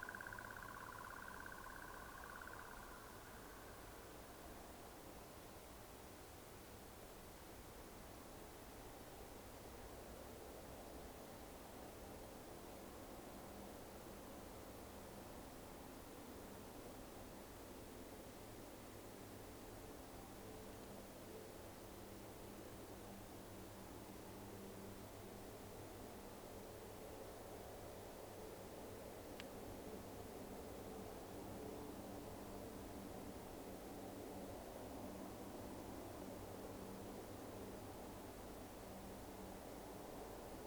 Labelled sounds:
European Nightjar (Caprimulgus europaeus)